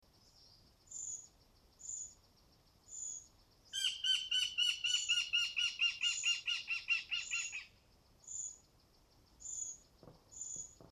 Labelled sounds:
Bay Woodpecker (Blythipicus pyrrhotis)
- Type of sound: call
- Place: Westnar Forest, Darjeeling, West Bengal, India
- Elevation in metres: 1900
- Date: 2015-12-25 10:00